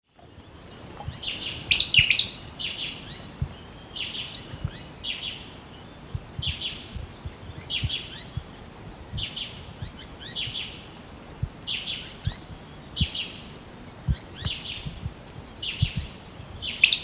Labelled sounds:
Beautiful Jay (Cyanolyca pulchra)
- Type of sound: call
- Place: Carchi: Chilma, Ecuador
- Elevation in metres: 2260
- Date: 2002-03-08 06:30